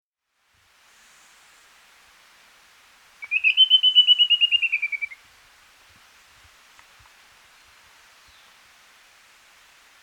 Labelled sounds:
Slaty-crowned Antpitta (Grallaricula nana)
- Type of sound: song
- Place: R.N. Rio Blanco, Caldas, Colombia
- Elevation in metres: 2600
- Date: 2009-12-29 15:45